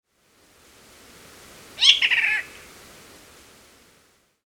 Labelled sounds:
Squirrel Cuckoo (Piaya cayana)
- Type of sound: subsong
- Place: Tinguá, Nova Iguaçu, Rio de Janeiro, Brazil
- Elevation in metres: 350
- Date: 2020-08-11 11:21